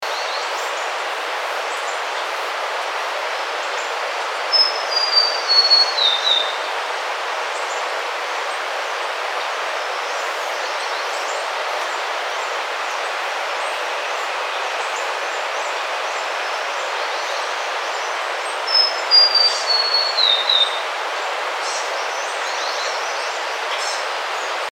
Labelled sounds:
Large-billed Leaf Warbler (Phylloscopus magnirostris)
- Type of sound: song
- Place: Longcanggou, Yingjing, Sichuan, China
- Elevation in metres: 2200
- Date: 2013-05-26 14:27
- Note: This bird was giving unusually long song phrases